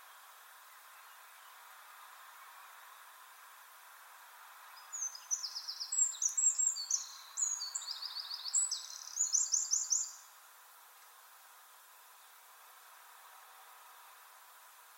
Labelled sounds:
Eurasian Wren (Troglodytes troglodytes)
- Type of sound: song